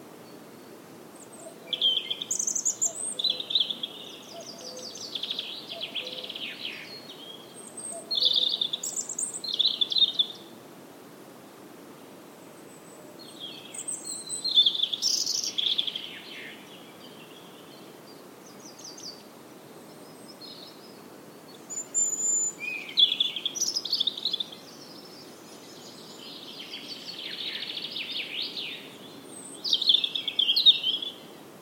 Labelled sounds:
European Robin (Erithacus rubecula)
- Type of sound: song